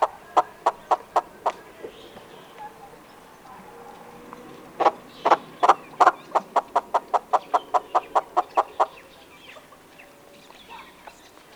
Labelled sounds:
Eastern Yellow-billed Hornbill (Tockus flavirostris)
- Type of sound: call